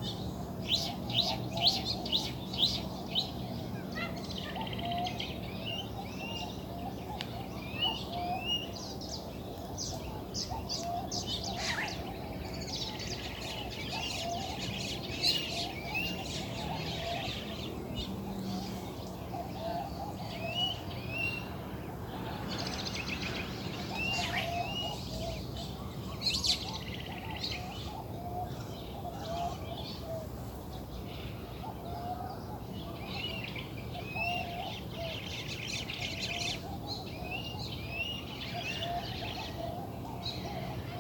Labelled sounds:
Broad-billed Flycatcher (Myiagra ruficollis)
- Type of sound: song